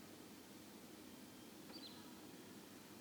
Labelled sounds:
Wood Sandpiper (Tringa glareola)
- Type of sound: nocturnal flight call
- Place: Osona (near Prats de Lluçanès), Barcelona, Catalunya, Spain
- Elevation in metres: 700
- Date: 2021-07-02 04:55